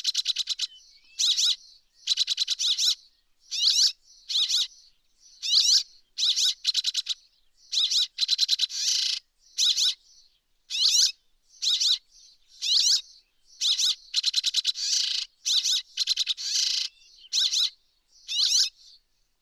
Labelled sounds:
Rock Sparrow (Petronia petronia)
- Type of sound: song